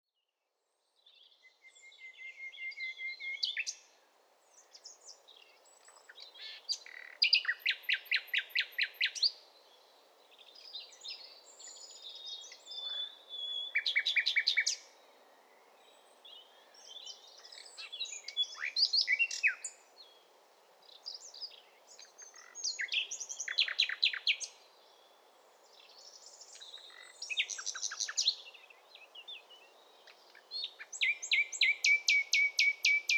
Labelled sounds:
Common Nightingale (Luscinia megarhynchos)
- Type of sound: song
- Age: adult
- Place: Arrondissement du Havre (near Saint-Vigor-d'Ymonville), Seine-Maritime, Normandy, France
- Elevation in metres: 0
- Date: 2023-06-05 22:35
- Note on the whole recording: In the wind. It was a very windy year